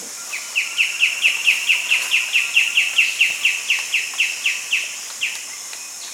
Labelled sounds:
Rufous-crowned Babbler (Malacopteron magnum)
- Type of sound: call
- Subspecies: saba
- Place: Sabah; Danum Valley Conservation Area, Malaysia
- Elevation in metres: 550
- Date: 2018-02-23 07:30